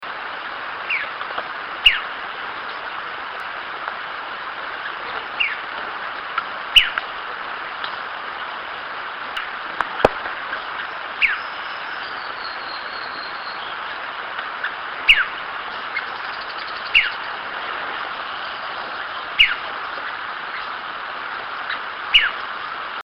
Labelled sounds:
Black-capped Piprites (Piprites pileata)
- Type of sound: call
- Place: Brazil Gleba maior Reserva Biológica Estadual do Sassafrás, Doutor Pedrinho, Santa Catarina, Brazil
- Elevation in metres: 920
- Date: 2008-04-04